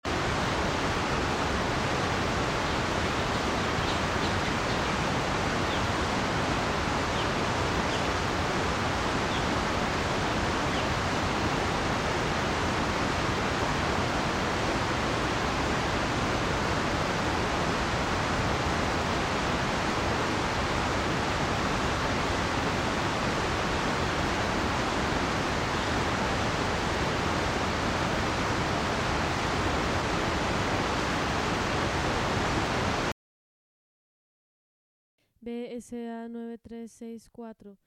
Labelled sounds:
Colombian Mountain Grackle (Macroagelaius subalaris)
- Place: Vereda Carrizal, Sisavita, Colombia
- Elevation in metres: 2000
- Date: 1996-03-06